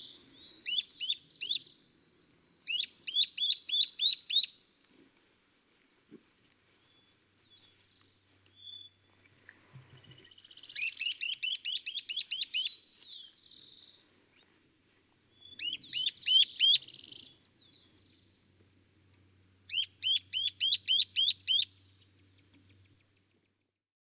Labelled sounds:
Rock Earthcreeper (Ochetorhynchus andaecola)
- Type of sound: song